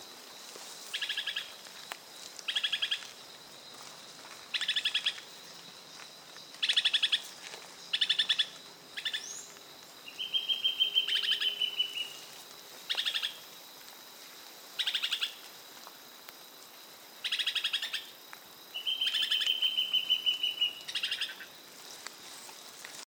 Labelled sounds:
Western Fire-eye (Pyriglena maura)